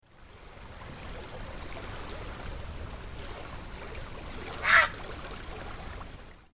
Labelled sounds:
Grey Heron (Ardea cinerea)
- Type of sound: call
- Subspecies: cinerea
- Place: Inhaca island, Mozambique
- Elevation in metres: 5
- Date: 2010-08-07 17:45
- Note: Call by bird at nest